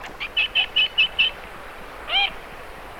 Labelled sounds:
Andean Teal (Anas andium)
- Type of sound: call
- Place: Laguna Mucubaji area, Merida 3400 -, Venezuela
- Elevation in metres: 3600
- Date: 1997-04-20 06:30